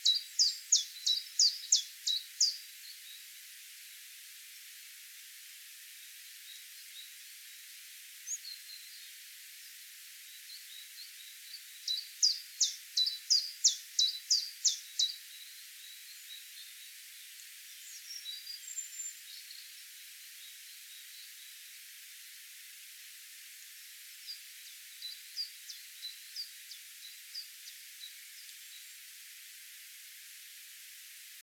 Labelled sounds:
Common Chiffchaff (Phylloscopus collybita)
- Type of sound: song